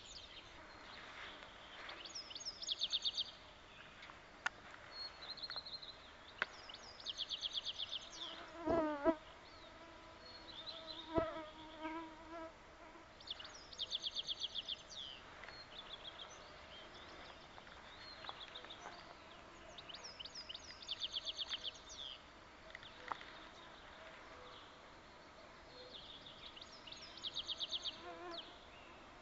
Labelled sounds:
European Goldfinch (Carduelis carduelis)
- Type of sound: song